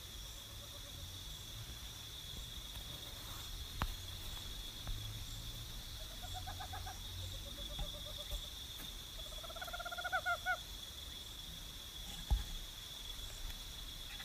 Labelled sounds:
Tropical Screech Owl (Megascops choliba)